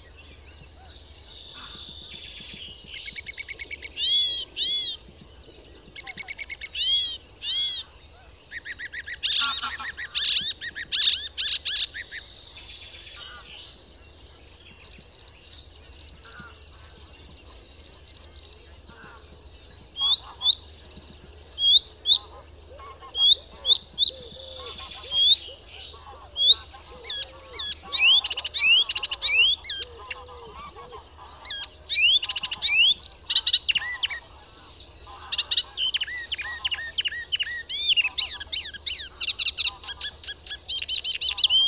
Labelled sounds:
Icterine Warbler (Hippolais icterina)
- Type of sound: song